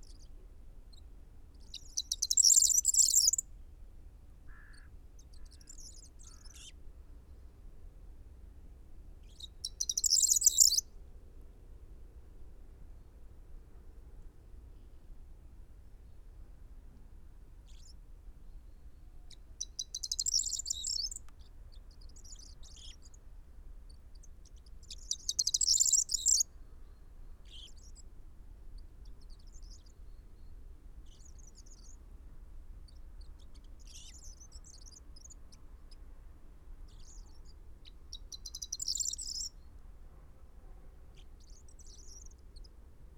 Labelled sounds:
Corn Bunting (Emberiza calandra)
- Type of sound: call